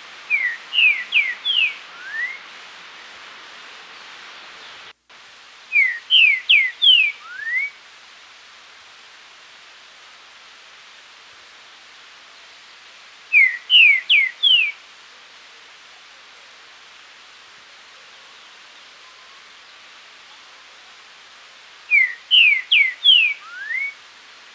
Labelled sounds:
Green-winged Saltator (Saltator similis)
- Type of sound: song